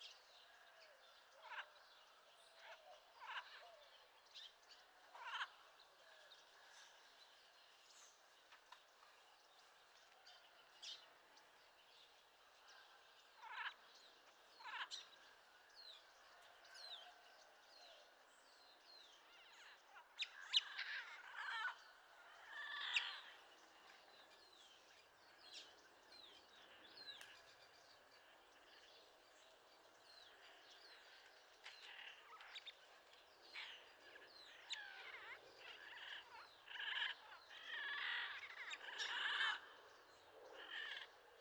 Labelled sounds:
Yellow-headed Amazon (Amazona oratrix)
- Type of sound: call